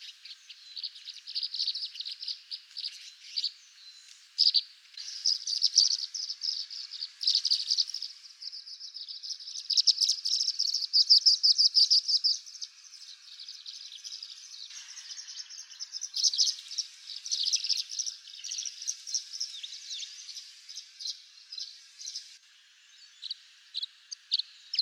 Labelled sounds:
Tree Swallow (Tachycineta bicolor)